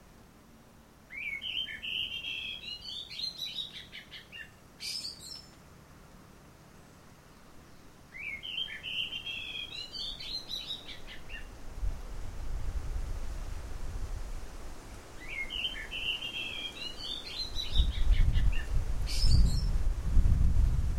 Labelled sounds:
Island Thrush (Turdus poliocephalus)
- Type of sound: alarm call?
- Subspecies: layardi
- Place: Nakobelevu, Fiji
- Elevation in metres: 300
- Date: 2010-10-02